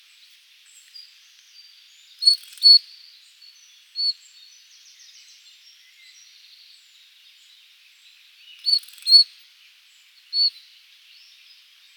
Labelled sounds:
Common Chiffchaff (Phylloscopus collybita)
- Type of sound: call
- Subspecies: tristis
- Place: Frankfurt am Main, Darmstadt, Hessen, Germany
- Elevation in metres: 150
- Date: 2016-05-14 11:00